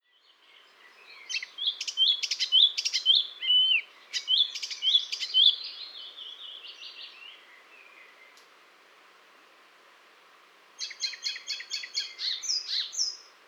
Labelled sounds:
Icterine Warbler (Hippolais icterina)
- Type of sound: song
- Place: Terråk, Bindal, Nordland, Norway
- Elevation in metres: 10
- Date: 2021-06-03 11:15
- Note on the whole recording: Among others Common gull (Larus Canus) imitation 4:50